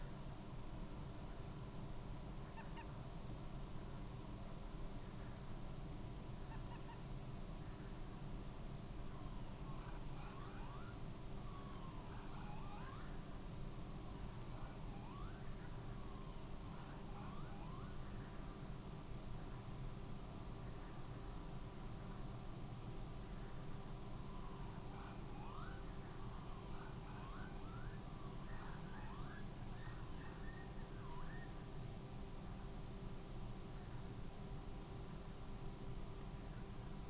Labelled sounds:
Northern Lapwing (Vanellus vanellus)